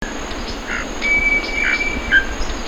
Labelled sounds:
Ringed Woodpecker (Celeus torquatus)
- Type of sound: song
- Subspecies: occidentalis
- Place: Ramal Seringal Cachoeira, Xapuri, Acre, Brazil
- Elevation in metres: 260
- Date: 2013-06-23 07:00